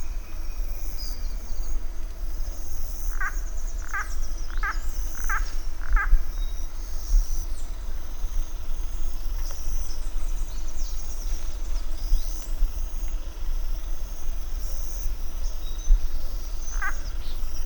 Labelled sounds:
Rio de Janeiro Antbird (Cercomacra brasiliana)
- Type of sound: song